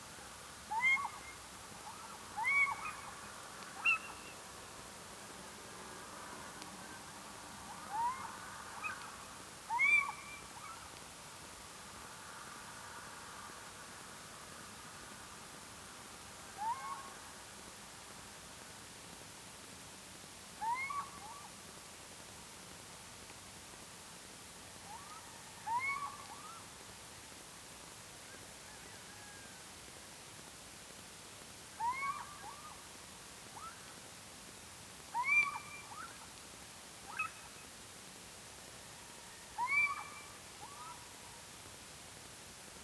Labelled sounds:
Little Owl (Athene noctua)